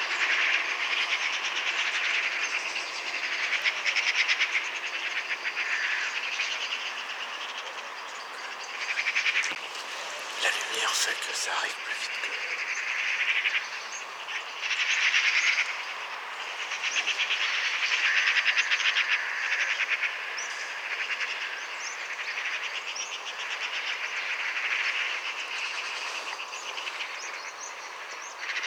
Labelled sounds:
Eurasian Magpie (Pica pica)